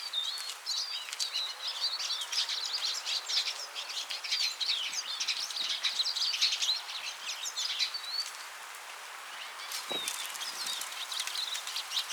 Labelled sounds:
Lesser Goldfinch (Spinus psaltria)
- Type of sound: subsong